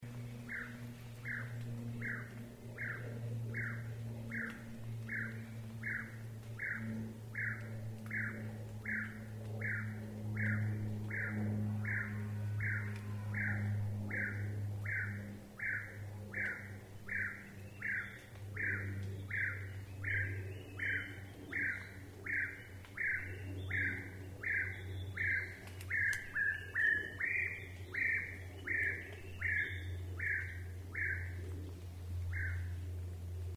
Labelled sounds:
Tawny-breasted Tinamou (Nothocercus julius)
- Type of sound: song
- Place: BioAndina Reserve entrance Road, Guasca, Cundinamarca, Colombia
- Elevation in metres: 2800
- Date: 2013-06-14 08:00